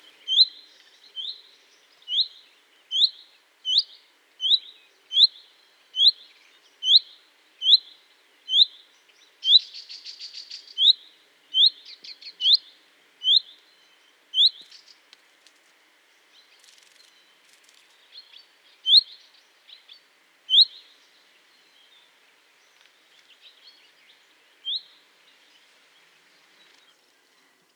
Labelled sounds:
Common Redstart (Phoenicurus phoenicurus)
- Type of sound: call
- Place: Ersa, Haute-Corse, Corsica, France
- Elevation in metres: 0
- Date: 2019-04-14 07:00